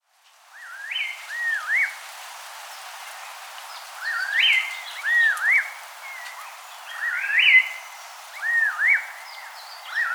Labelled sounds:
Assam Laughingthrush (Trochalopteron chrysopterum)
- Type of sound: song
- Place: Mount Victoria, Myanmar
- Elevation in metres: 2800
- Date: 2013-04-15 15:30
- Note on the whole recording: Brush at Mile 10 at the turn-off to the peak. Light rain falling. 4-second gap starting at 47 sec is sliced out